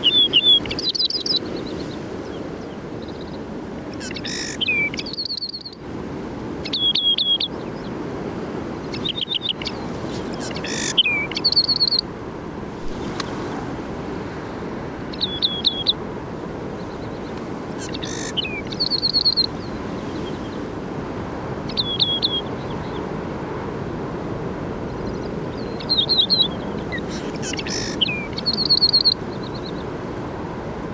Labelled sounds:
Grass Wren (Cistothorus platensis)
- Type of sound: song